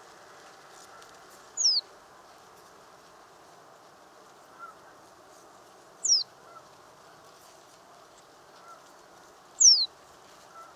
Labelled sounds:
Common Reed Bunting (Emberiza schoeniclus)
- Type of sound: call